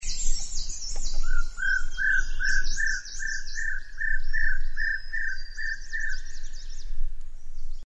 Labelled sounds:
Large Hawk-Cuckoo (Hierococcyx sparverioides)
- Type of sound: song
- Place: Mandala Pass, Arunachal Pradesh, India
- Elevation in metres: 2000
- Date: 2011-04-15 06:50